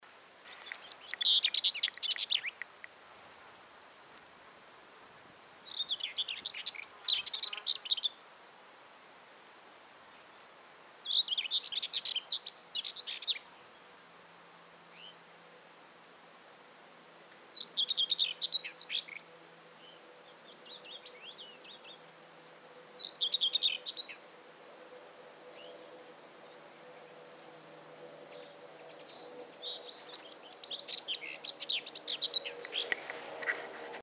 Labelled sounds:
Common Whitethroat (Curruca communis)
- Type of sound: song
- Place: Castricum, Castricum, Noord-Holland, Netherlands
- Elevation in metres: 20
- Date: 2019-05-03 10:30